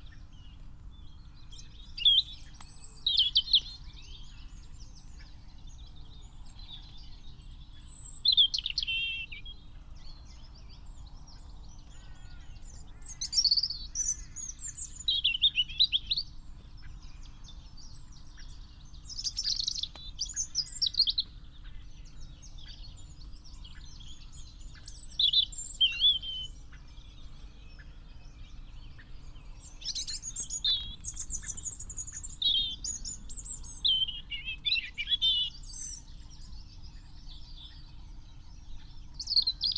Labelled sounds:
European Robin (Erithacus rubecula)
- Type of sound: song